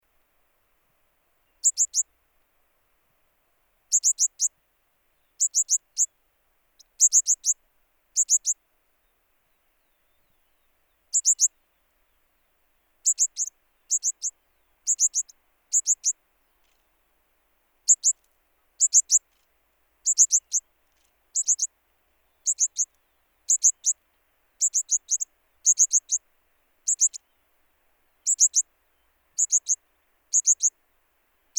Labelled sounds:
Yellow-bridled Finch (Melanodera xanthogramma)
- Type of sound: call
- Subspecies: xanthogramma
- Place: Garibaldi Pass, Tierra del Fuego, Argentina
- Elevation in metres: 640
- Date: 2011-11-01 13:20
- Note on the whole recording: natural vocalization; calls from a female bird associating with the male calling in XC89710, with a few calls from the male later in the cut